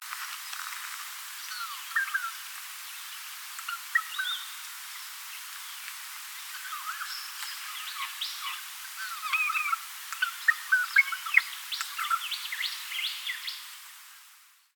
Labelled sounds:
Regent Honeyeater (Anthochaera phrygia)
- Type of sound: call, song
- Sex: male
- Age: adult
- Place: Strathbogie TSR, Wellingrove, New South Wales, Australia
- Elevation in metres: 800
- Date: 2016-10-24 08:00
- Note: Paired, unbanded adult male. Typical Northern Tablelands song. Different individual to the other recording from nearby. High pass filter applied